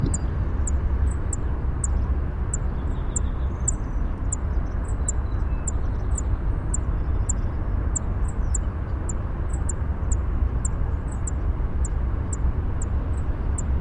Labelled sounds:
Striped Sparrow (Oriturus superciliosus)
- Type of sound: call
- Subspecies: superciliosus
- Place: Mx - Edomex - LAguna de SAlazar - La Marquesa, Mexico
- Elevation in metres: 3000
- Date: 2015-08-03 07:30
- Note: wildtronics and highway in the back